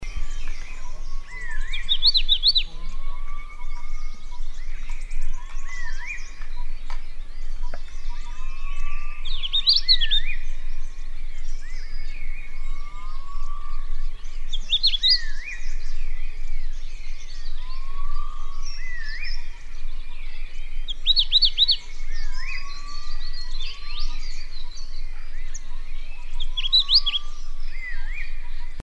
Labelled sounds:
Whistler's Warbler (Phylloscopus whistleri)
- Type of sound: song
- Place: Eaglenest Wildlife Sanctuary, Arunachal Pradesh, India
- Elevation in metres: 2800
- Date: 2011-04-18 11:00